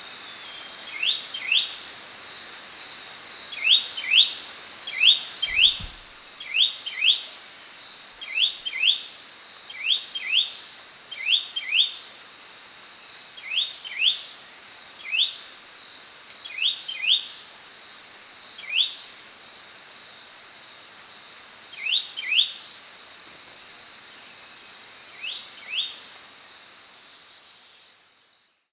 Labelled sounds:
Horsfield's Babbler (Malacocincla sepiaria)
- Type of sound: song
- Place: Borneo Highlands Resort, Sarawak, Malaysia
- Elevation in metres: 950
- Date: 2018-06-28 10:28